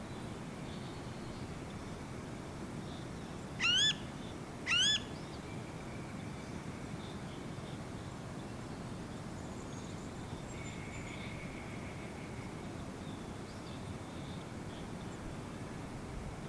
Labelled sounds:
Crimson-mantled Woodpecker (Colaptes rivolii)